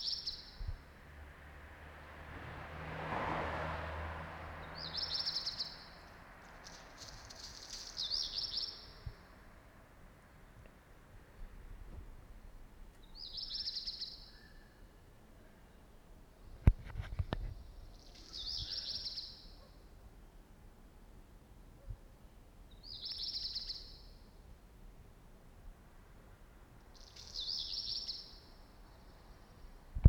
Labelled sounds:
Black Redstart (Phoenicurus ochruros)
- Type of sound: song